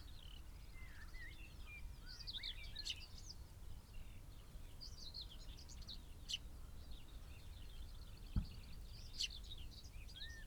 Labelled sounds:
Common Whitethroat (Curruca communis)
- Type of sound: song